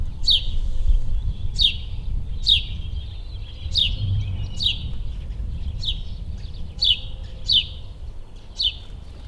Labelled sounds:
House Sparrow (Passer domesticus)
- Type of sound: call
- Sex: male
- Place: Sadowa, Leszno, wielkopolskie, Poland
- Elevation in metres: 110
- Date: 2022-04-18 6:08
- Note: Male bird calling from a garden fir tree, then flying away. No edits